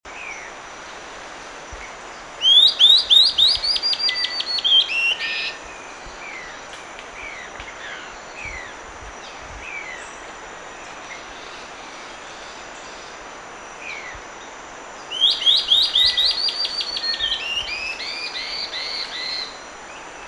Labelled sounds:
Bicolored Antbird (Gymnopithys bicolor)
- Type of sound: song
- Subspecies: olivascens
- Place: Corcovado National Park, Puntarenas, Costa Rica
- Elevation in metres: 0
- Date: 2010-07-17 16:00